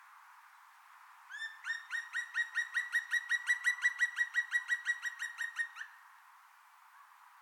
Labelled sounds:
Black Woodpecker (Dryocopus martius)
- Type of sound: flight call, song
- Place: Momas, Pyrénées-Atlantiques, Nouvelle-Aquitaine, France
- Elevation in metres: 150
- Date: 2015-03-04 11:00